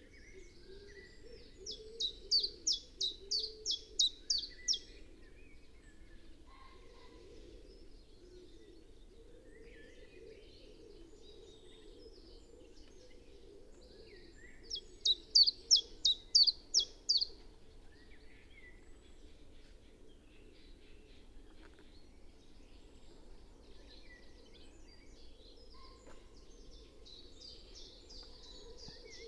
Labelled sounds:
Common Chiffchaff (Phylloscopus collybita)
- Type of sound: song